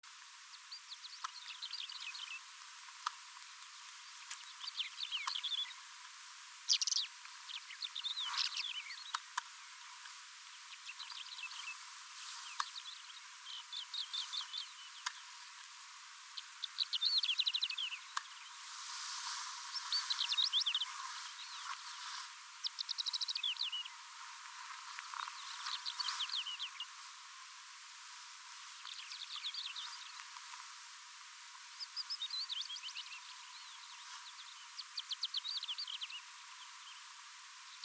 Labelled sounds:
Greater Short-toed Lark (Calandrella brachydactyla)
- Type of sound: song
- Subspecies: longipennis
- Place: Aral District, Kyzylorda Province, Kazakhstan
- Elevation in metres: 100
- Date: 2014-04-29 06:30